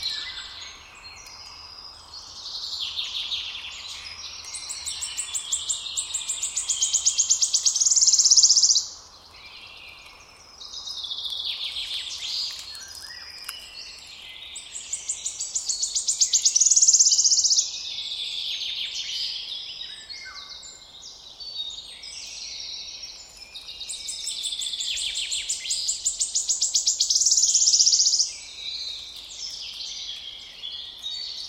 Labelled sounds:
Wood Warbler (Phylloscopus sibilatrix)
- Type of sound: song